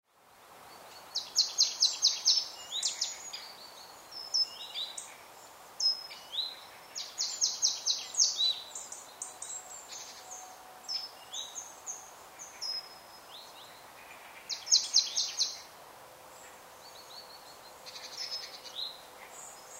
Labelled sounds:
Marsh Tit (Poecile palustris)
- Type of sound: Song
- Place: Netherlands Grote Bos, Meijendel, Wassenaar, ZH, Netherlands
- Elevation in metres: 5
- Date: 2012-01-10 11:05